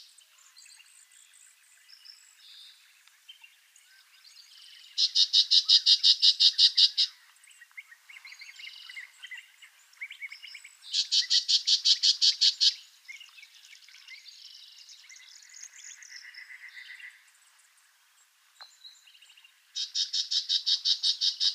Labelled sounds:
Black-tailed Gnatcatcher (Polioptila melanura)
- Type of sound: song